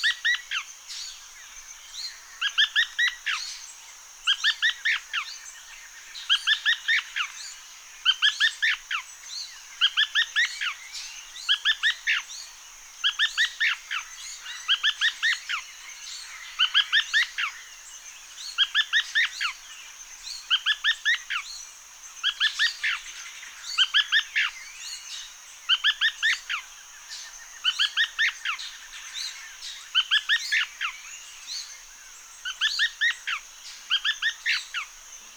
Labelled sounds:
Rufous-breasted Spinetail (Synallaxis erythrothorax)